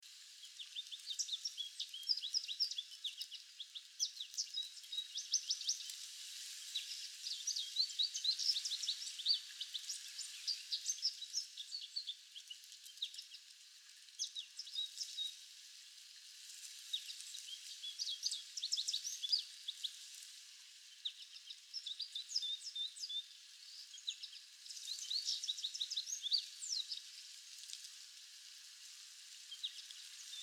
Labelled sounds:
American Goldfinch (Spinus tristis)
- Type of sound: song
- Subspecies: tristis
- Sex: male
- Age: adult
- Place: Chase State Fishing Lake, Chase County, Kansas, United States
- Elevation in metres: 380
- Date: 2023-05-24 11:16
- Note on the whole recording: adult male singing from inside 7 m sapling in clump of trees in the prairie; windy; better after 2:10